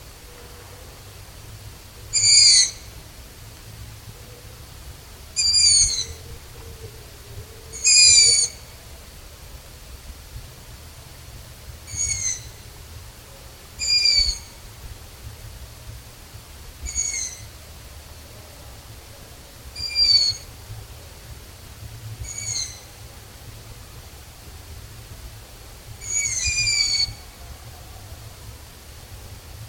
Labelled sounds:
Long-eared Owl (Asio otus)
- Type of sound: begging call